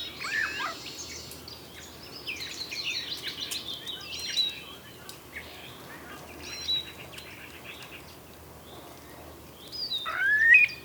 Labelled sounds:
Common Starling (Sturnus vulgaris)